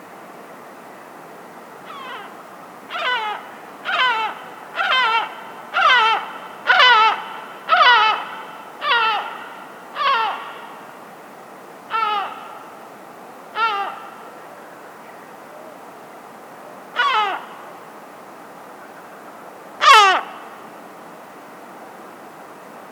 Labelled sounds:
Yellow-legged Gull (Larus michahellis)
- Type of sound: call
- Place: Montpellier, Hérault, Occitanie, France
- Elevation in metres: 30
- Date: 2020-04-07 02:10